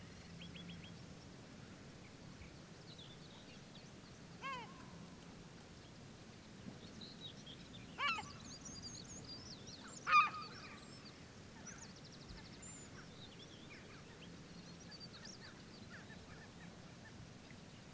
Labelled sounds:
European Herring Gull (Larus argentatus)
- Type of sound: flight call